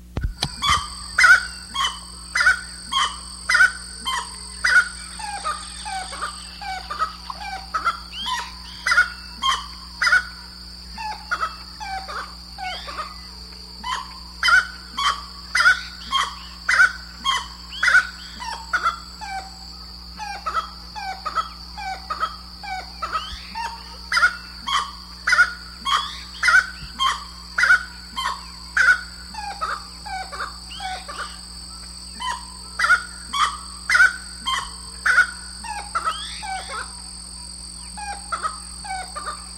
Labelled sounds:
Grey-cowled Wood Rail (Aramides cajaneus)
- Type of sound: song